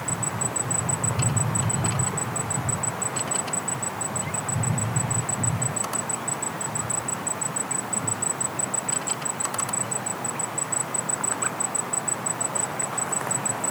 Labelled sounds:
Palkachupa Cotinga (Phibalura boliviana)
- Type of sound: call